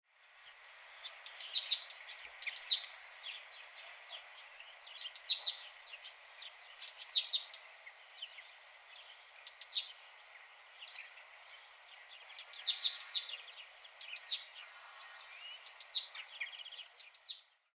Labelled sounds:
Great Tit (Parus major)
- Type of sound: call
- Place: Mława (near Mlawa), Mława County, Masovian Voivodeship, Poland
- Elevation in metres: 140
- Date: 2014-03-13 13:00